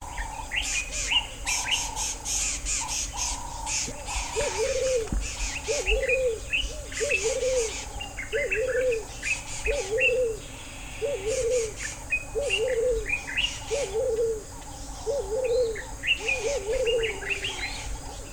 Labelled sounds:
Rattling Cisticola (Cisticola chiniana)
- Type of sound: alarm call
- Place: KIA Lodge, Kilimanjaro, Tanzania
- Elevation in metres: 900
- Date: 2017-02-05 06:20